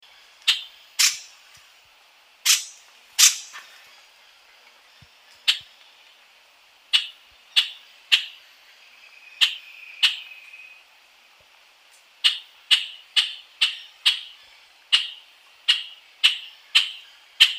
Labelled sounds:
Puff-throated Bulbul (Alophoixus pallidus)
- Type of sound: call
- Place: Cuc Phuong National Park, Vietnam
- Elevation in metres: 500
- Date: 2010-03-18